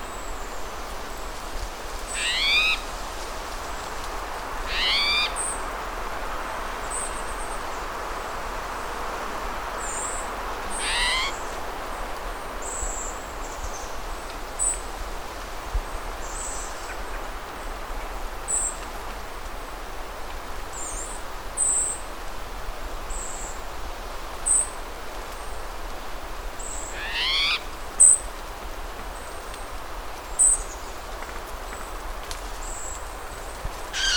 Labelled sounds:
Spotted Towhee (Pipilo maculatus)
- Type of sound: call